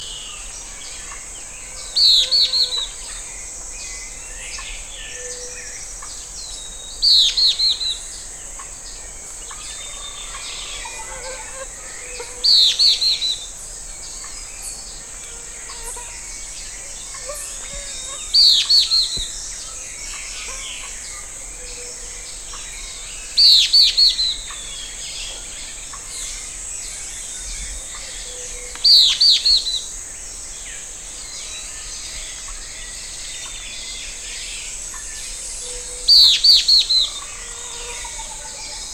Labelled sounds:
Euler's Flycatcher (Lathrotriccus euleri)
- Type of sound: song
- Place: Guataparo area, Carabobo, Venezuela
- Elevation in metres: 500
- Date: 1995-05-27 09:30
- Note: ID certainty 100%. (Archiv. tape 18 side A track 25 seq. A)